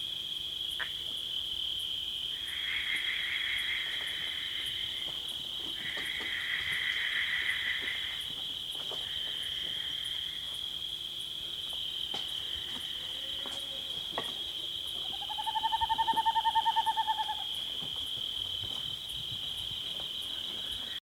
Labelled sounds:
'Santa Marta' Screech-Owl (Megascops sp)
- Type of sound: song